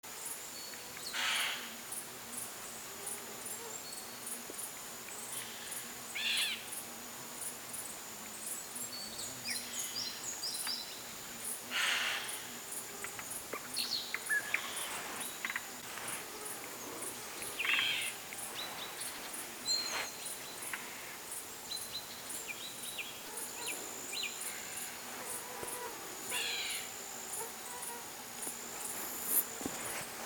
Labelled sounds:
Eurasian Jay (Garrulus glandarius)
- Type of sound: call
- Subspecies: krynicki
- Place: Abchasia, Pizunda, Georgia
- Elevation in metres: 80
- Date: 2014-08-21 08:00